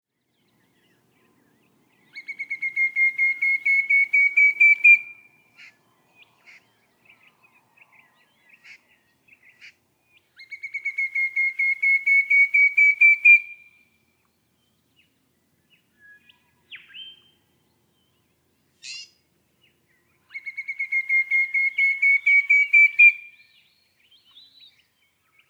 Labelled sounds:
Pallid Cuckoo (Cacomantis pallidus)
- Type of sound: call
- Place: Nombinnie Nature Reserve, New South Wales, Australia
- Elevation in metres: 160
- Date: 2016-09-17 07:00